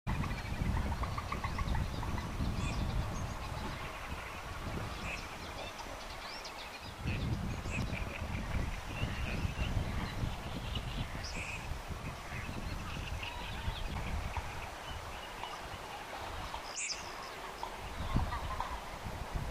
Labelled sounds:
Red-crested Pochard (Netta rufina)
- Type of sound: call
- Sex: male
- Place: dehesa de abajo, puebla del río, sevilla, andalucía, Spain
- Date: 2015-05-14
- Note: El lugar es una finca donde hay ganadería, caza menor y a la vez funciona como lugar de esparcimiento para los autóptonos, a la par de ser refugio para la fauna. Allí se encuentra la mayor colonia de cigueña blanca en acebuche de toda Europa. La zona consiste en un espacio abierto que linda con un gran pinar. Además hay un arroyo, el Majaberraque, una laguna y un bosque adehesado de acebuches